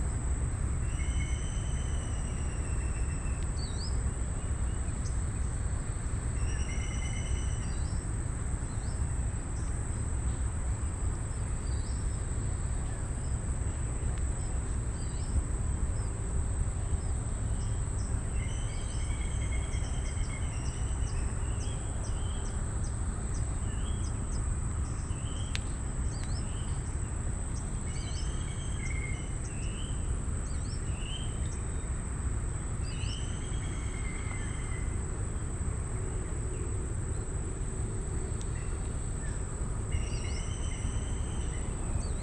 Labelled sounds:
Eurasian Whimbrel (Numenius phaeopus)
- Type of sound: call